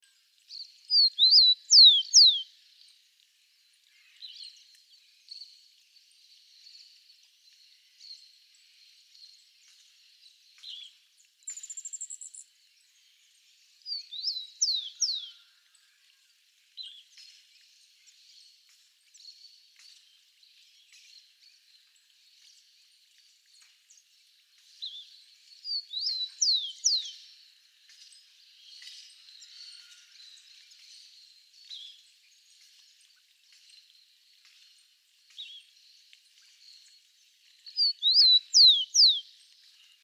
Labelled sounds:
Rufous-collared Sparrow (Zonotrichia capensis)
- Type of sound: song
- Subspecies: hypoleuca
- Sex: male
- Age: adult
- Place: Reserva Paraba Frente Roja (Armonia), Departamento de Cochabamba, Bolivia
- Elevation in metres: 1500
- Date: 2021-11-21 06:07
- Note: singing briefly from an exposed perch 3 m up on top of a small tree; subspecies range includes eastern Dept. Cochabamba (Peters), but not far from upper elevation range of carabayae